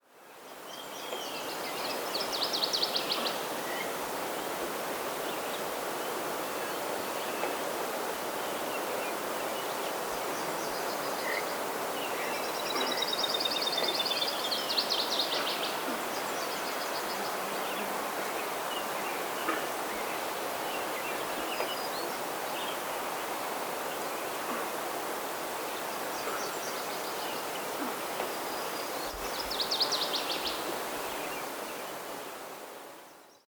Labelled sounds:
Northern Waterthrush (Parkesia noveboracensis)
- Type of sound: song
- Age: adult
- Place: Little Kennebago Lake, Franklin Co., Maine, United States
- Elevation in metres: 550
- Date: 2017-06-09 16:10
- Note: natural vocalization along lake edge